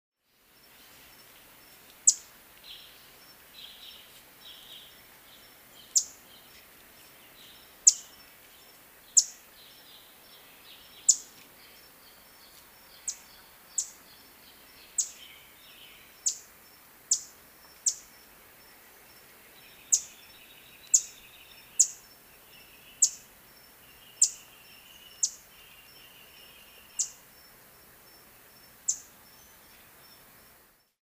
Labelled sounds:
Northern Parula (Setophaga americana)
- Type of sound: call
- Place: Fay Lake Wilderness Park, Cocoa, Brevard County, Florida, United States
- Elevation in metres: 10
- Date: 2018-05-01 06:39